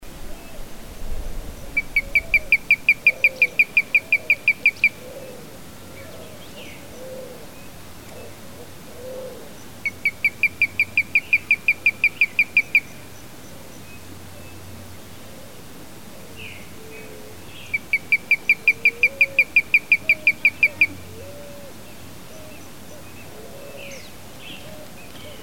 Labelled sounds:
Olive-crowned Crescentchest (Melanopareia maximiliani)
- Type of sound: song
- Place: Santiago del Estero: Caña Seca, 12 km N Destacamento Aybal, PN Copo, Argentina
- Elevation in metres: 160
- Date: 2021-11-12 18:25